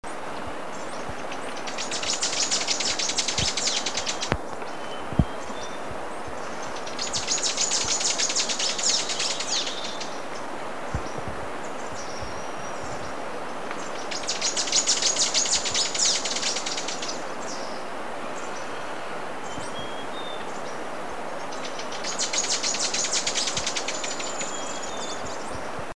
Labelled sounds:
Piura Hemispingus (Sphenopsis piurae)
- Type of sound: song
- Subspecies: piurae
- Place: Cerro Tambillos, Cutervo, Cajamarca, Peru
- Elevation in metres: 2300
- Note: often treated as separate species: Piura Hemispingus